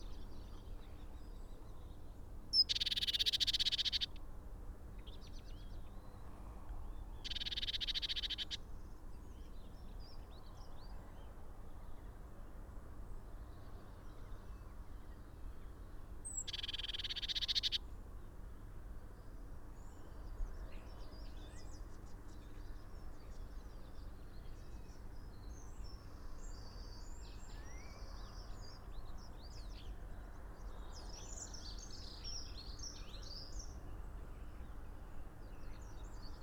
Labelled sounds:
Eurasian Blue Tit (Cyanistes caeruleus)
- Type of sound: call
- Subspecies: obscurus
- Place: Great Britain (near Helperthorpe), North Yorkshire, England, United Kingdom
- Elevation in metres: 80
- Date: 2019-02-11 07:08